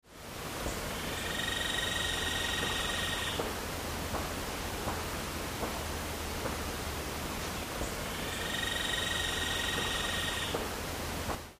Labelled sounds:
Golden-olive Woodpecker (Colaptes rubiginosus)
- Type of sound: call, trill call
- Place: Lamanai Outpost Lodge, Belize
- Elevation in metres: 20
- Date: 2011-03-30